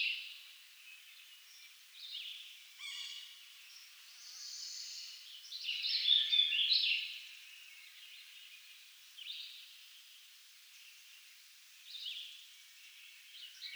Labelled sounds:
Warbling Vireo (Vireo gilvus)
- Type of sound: song